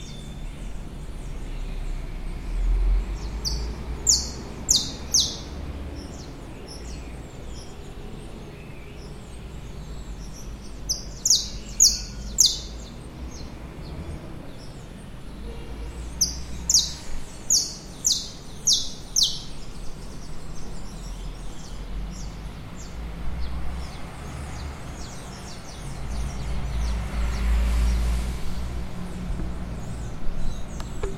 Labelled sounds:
Saffron Finch (Sicalis flaveola)
- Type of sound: song